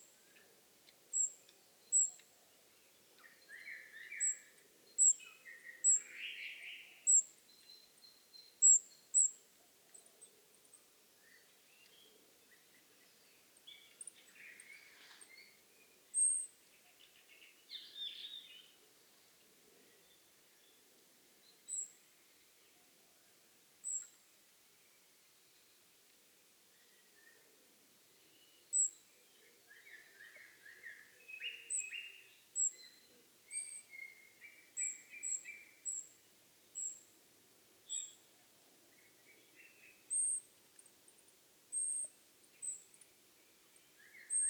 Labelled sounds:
Goldcrest (Regulus regulus)
- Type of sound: call